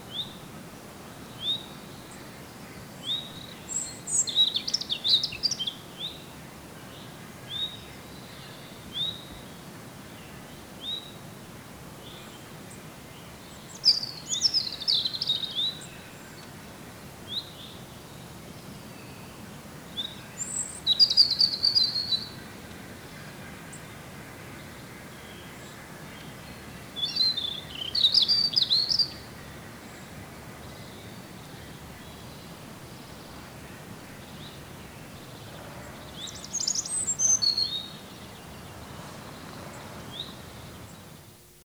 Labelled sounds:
European Robin (Erithacus rubecula)
- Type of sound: song